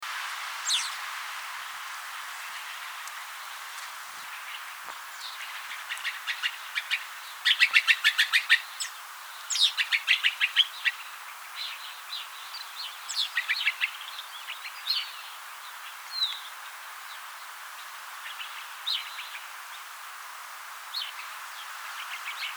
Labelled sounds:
Grey-crowned Rosy Finch (Leucosticte tephrocotis)
- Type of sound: call
- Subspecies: umbrina
- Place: St. Paul Island, Pribilof's, Alaska, United States
- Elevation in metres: 60
- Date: 2015-05-25 14:26